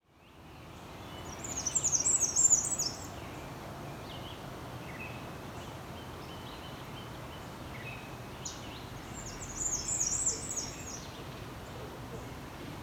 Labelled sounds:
Bay-breasted Warbler (Setophaga castanea)
- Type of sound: song
- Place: Park End Dr, Montgomery County, Ohio, United States
- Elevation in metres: 240
- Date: 2019-05-15 17:00
- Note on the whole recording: Natural vocalization from a tall Beech Tree